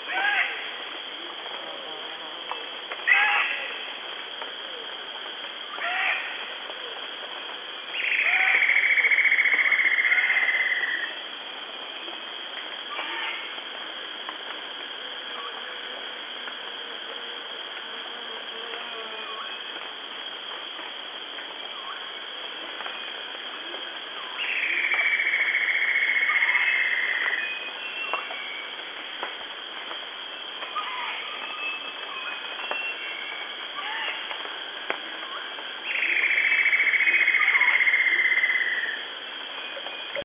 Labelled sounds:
Red-breasted Paradise Kingfisher (Tanysiptera nympha)
- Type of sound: song